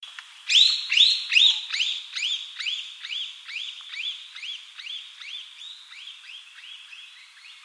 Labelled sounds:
Grey-headed Parakeet (Psittacula finschii)
- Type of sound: call, flight call
- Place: Mae Ping, Thailand
- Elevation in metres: 440
- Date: 2015-02-25 08:30